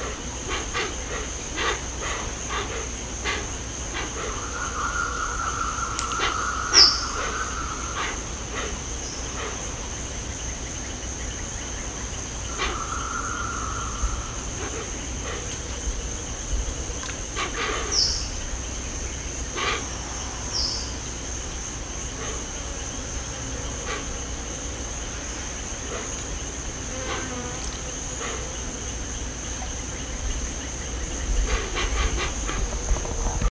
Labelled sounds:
Hoatzin (Opisthocomus hoazin)
- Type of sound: call